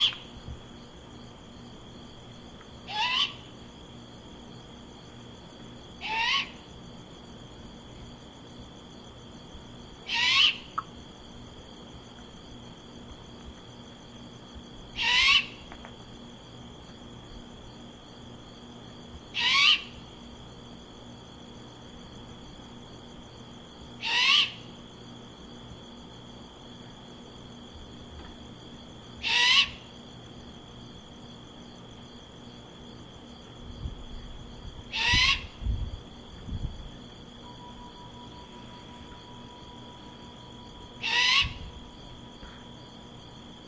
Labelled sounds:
Great Horned Owl (Bubo virginianus)
- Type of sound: begging call
- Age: juvenile
- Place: East Loma Alta Drive, Altadena, Los Angeles County, California, United States
- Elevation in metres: 460
- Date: 2016-09-19 22:58
- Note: Recorded in a suburban neighborhood while the bird was perched on a utility pole. This area is only a few hundred meters from the edge of the city. Equipment: Sony PCM-M10 and a Sennheiser ME67. Edits: None